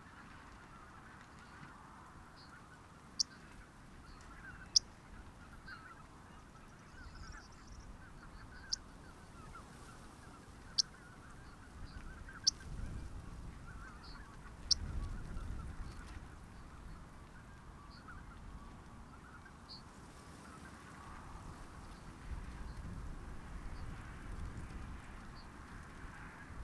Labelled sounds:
Corn Bunting (Emberiza calandra)